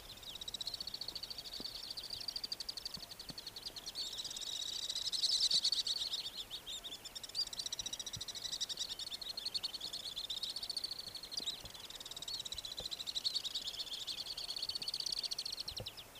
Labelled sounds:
Alpine Swift (Tachymarptis melba)
- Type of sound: flight call
- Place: Simandou, Guinea
- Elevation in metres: 1500
- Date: 2022-03-02 10:00
- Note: At least 500 birds